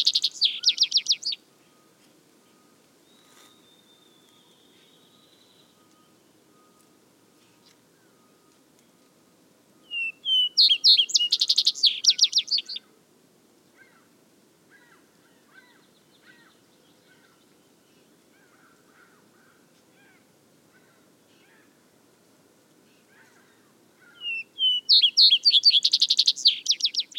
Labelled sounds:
Vesper Sparrow (Pooecetes gramineus)
- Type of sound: song